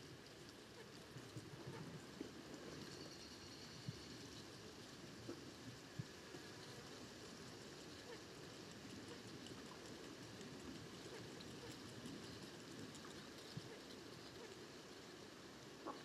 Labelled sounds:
Pied-billed Grebe (Podilymbus podiceps)